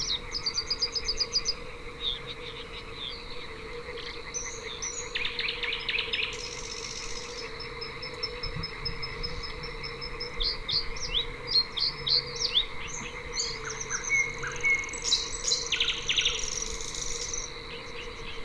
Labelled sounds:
Bluethroat (Luscinia svecica)
- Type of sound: song